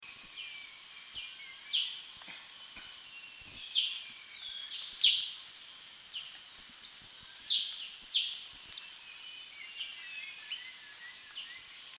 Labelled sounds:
Blue-crowned Hanging Parrot (Loriculus galgulus)
- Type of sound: flight call
- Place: Way Kambas NP, Lampung, Sumatra, Indonesia
- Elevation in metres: 30
- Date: 2016-07-14 06:24